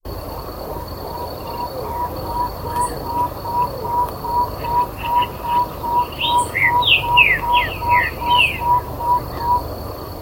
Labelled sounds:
Spotted Bamboowren (Psilorhamphus guttatus)
- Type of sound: song
- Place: Adrianópolis, Parana, Brazil
- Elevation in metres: 200
- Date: 2013-11-08 10:40